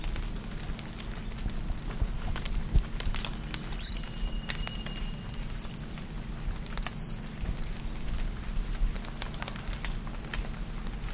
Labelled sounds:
Pygmy Cupwing (Pnoepyga pusilla)
- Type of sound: song
- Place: Ang Ka Summit Trail, Doi Inthanon National Park, Thailand
- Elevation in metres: 2600
- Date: 2015-11-12 08:00